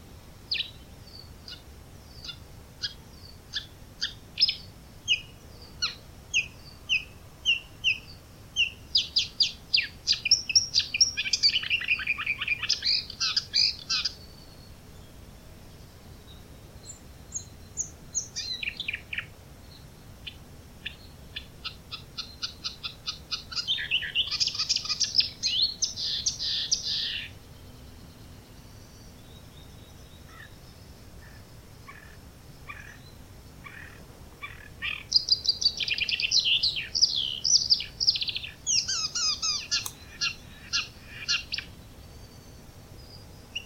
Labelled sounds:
Marsh Warbler (Acrocephalus palustris)
- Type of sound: song